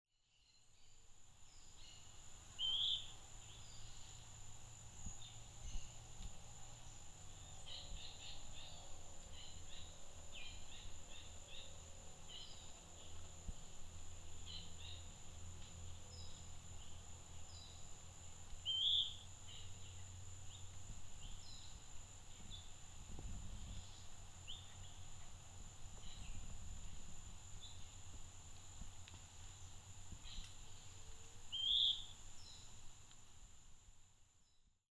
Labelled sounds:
Western Wood Pewee (Contopus sordidulus)
- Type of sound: call
- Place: Ecoparque El Espino Santa Tecla, La Libertad, El Salvador
- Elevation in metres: 1100
- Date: 2016-09-11 13:00